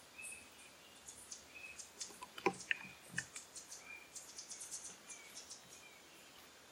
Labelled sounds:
Spotted Tanager (Ixothraupis punctata)
- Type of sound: call
- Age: adult
- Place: Sinop, Mato Grosso, Estrada Clotilde, Brazil
- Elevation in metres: 380
- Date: 2022-09-17 8:29
- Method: in the hand